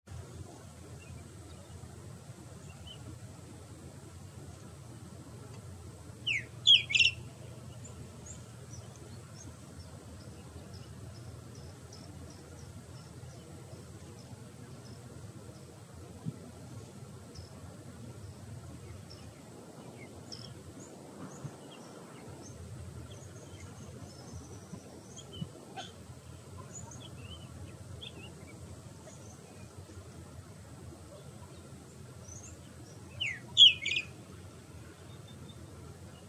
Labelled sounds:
Tropical Mockingbird (Mimus gilvus)
- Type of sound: song
- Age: adult
- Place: Pontal da Barra, Maceió, Alagoas, Brazil
- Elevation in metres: 0
- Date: 2021-05-03 07:30